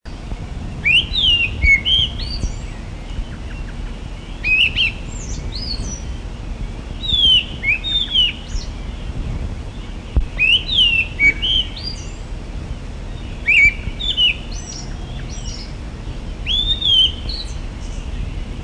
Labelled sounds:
Great Thrush (Turdus fuscater)
- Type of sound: song
- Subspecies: gigantodes
- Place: Azuay: Río Mazan, Ecuador
- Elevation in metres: 3200
- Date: 1995-02-18